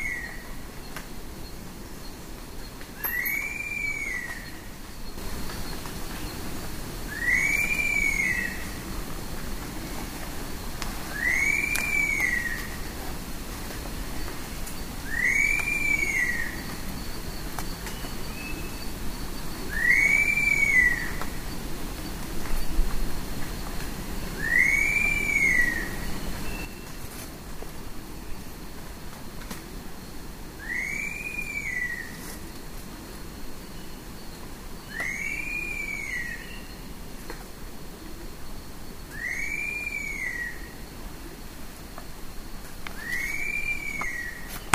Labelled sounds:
Scaly-breasted Kingfisher (Actenoides princeps)
- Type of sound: song